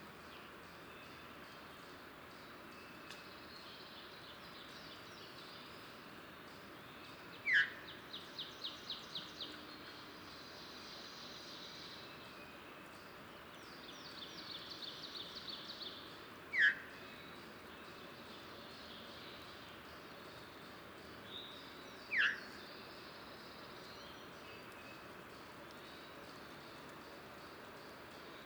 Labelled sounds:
Veery (Catharus fuscescens)
- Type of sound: call